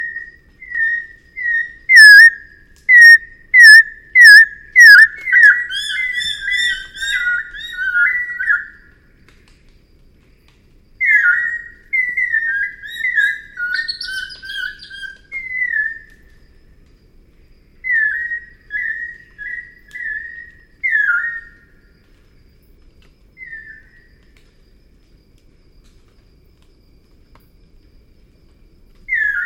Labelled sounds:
Anjouan Scops Owl (Otus capnodes)
- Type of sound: call, song
- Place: Pomoni, Anjouan, Comoros
- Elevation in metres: 460
- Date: 2017-10-15 18:30
- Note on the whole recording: At least three birds calling, probably a pair and a young bird